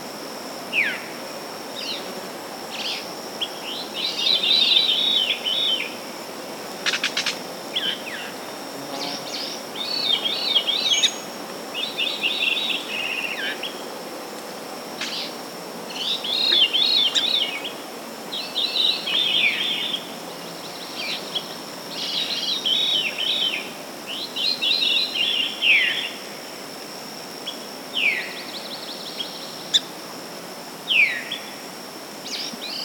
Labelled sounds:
Veery (Catharus fuscescens)
- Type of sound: call, song
- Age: adult
- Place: Desert Pond Road, Mount Vernon, Kennebec County, Maine, United States
- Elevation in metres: 80
- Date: 2020-07-19 20:19
- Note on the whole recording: Calls and song fragments recorded at dusk in a wetland surrounded by mixed northern hardwood/conifer forest. Equipment: Sony PCM-M10 and a Sennheiser ME67. Edits: trimmed and normalized to -3 dB